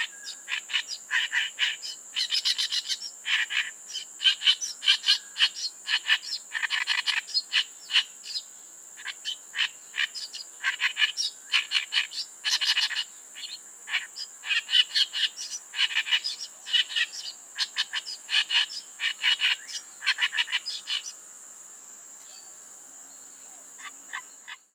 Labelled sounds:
Oriental Reed Warbler (Acrocephalus orientalis)
- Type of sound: subsong